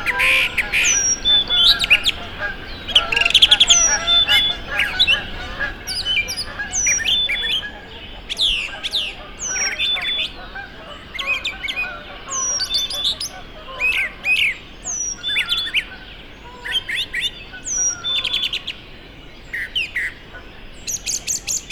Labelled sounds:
Brown Thrasher (Toxostoma rufum)
- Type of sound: song